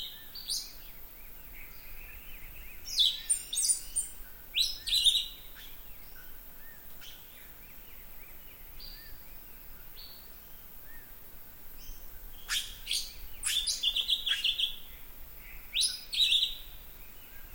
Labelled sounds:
Yellow-legged Thrush (Turdus flavipes)
- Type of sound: song